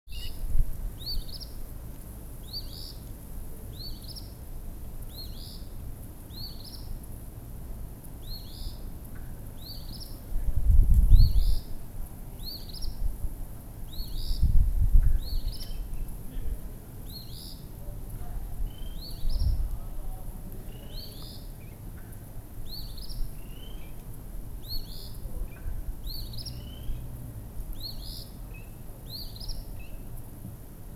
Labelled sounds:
Eastern Phoebe (Sayornis phoebe)
- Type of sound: song
- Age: adult
- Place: Pomfret, Windham County, Connecticut, United States
- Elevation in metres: 160
- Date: 2023-04-02 15:03
- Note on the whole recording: Wood Frog (Lithobates sylvaticus) and Gray Treefrog (Dryophytes versicolor) heard in background